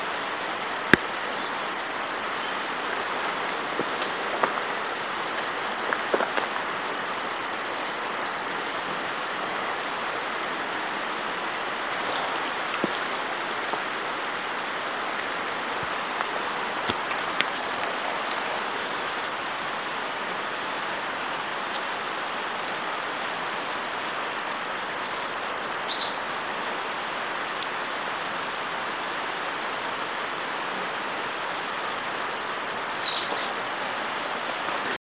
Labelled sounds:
Choco Vireo (Vireo masteri)
- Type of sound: song